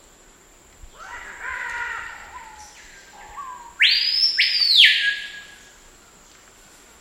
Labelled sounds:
Red-and-green Macaw (Ara chloropterus)
- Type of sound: call
- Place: Rio Grande forest reserve, Bolívar, Venezuela
- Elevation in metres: 160
- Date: 2006-04-22 00:00